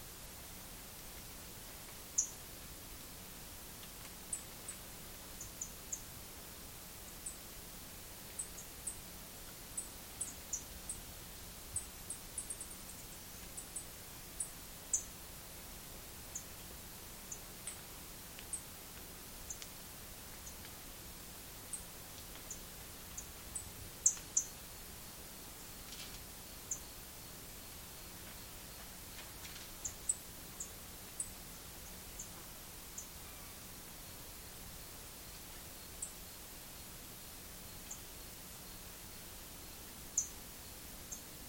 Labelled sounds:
Slate-throated Whitestart (Myioborus miniatus)
- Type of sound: call
- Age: juvenile
- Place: Parque Regional Barbas-Bremen, Filandia, Quindio. Sector Barbas, Colombia
- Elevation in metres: 1800
- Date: 2009-06-17 10:50
- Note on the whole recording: Ref: PNR Barbas 004B 2238. Bosque montano bajo. Vocalización Natural. Grabaciones realizadas junto con Pedro Jose Cardona Camacho